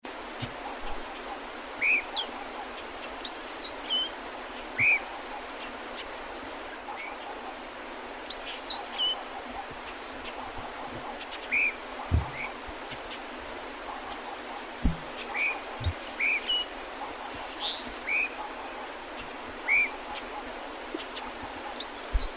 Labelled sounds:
Saffron-cowled Blackbird (Xanthopsar flavus)
- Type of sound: song
- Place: Bozano, Rio Grande do Sul, Brazil
- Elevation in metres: 380
- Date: 2011-03-31 17:00